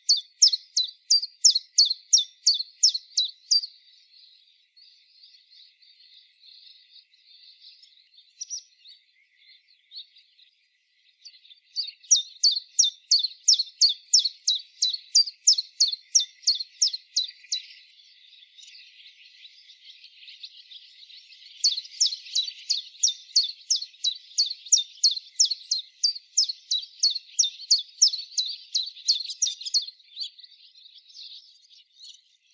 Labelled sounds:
Common Chiffchaff (Phylloscopus collybita)
- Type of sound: song